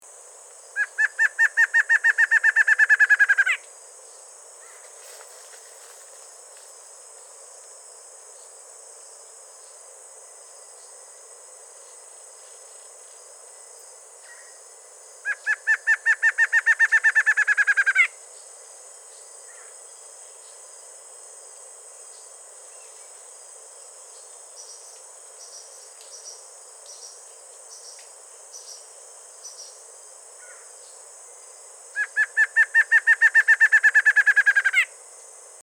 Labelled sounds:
Chestnut-backed Antshrike (Thamnophilus palliatus)
- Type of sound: song
- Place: Cristalino Jungle Lodge, MT, Brazil
- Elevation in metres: 250
- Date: 2009-09-02 16:30